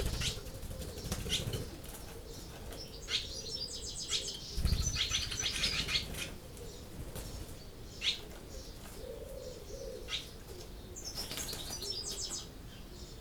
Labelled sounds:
Barn Swallow (Hirundo rustica)
- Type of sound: call